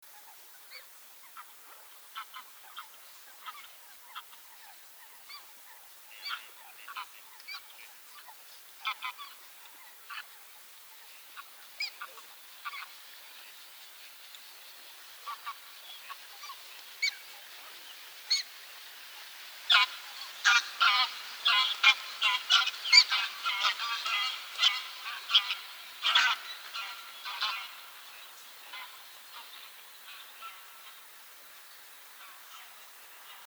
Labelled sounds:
Greylag Goose (Anser anser)
- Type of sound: flight call
- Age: adult
- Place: Stauwurzel Apfeldorf, Landsberg am Lech, Oberbayern, Bayern, Germany
- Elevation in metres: 650
- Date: 2020-01-11 12:49
- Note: group flying across together with one or two Anser albifrons? (high pitched calls)